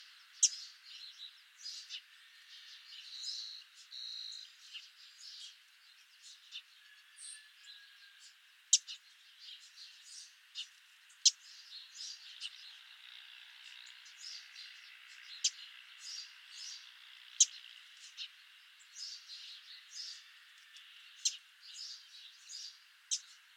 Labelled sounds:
Wilson's Warbler (Cardellina pusilla)
- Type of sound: call
- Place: Iztapalapa (near Ciudad de México), Ciudad de México, Mexico
- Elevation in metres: 2200
- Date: 2021-11-18 09:00
- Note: wildronics mono amplified TAscam DR05